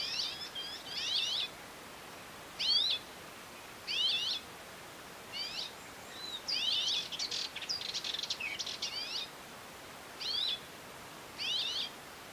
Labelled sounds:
Rock Sparrow (Petronia petronia)
- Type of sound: call